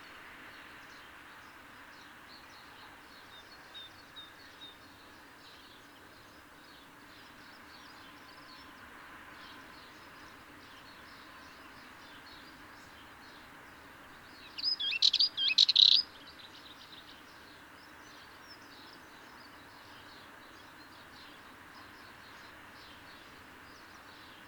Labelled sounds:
Sardinian Warbler (Curruca melanocephala)
- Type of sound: song